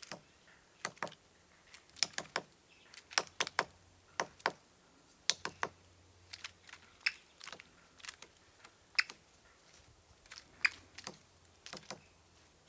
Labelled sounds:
Black-backed Woodpecker (Picoides arcticus)